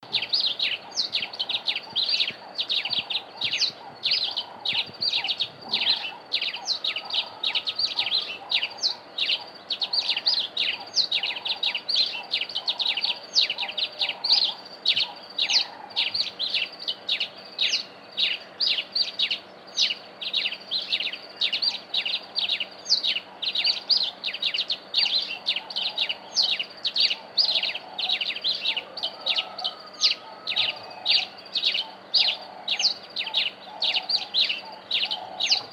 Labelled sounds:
Cape Sparrow (Passer melanurus)
- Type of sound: dawn song
- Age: adult
- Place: Emthanjeni Local Municipality, Bo-Karoo, Northern Cape, South Africa
- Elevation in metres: 1300
- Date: 2020-10-16 05:30
- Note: A lot of Cape Sparrows singing in the dawn chorus long before sunrise from a line of thick trees in a farm garden in the Northern Cape in springtime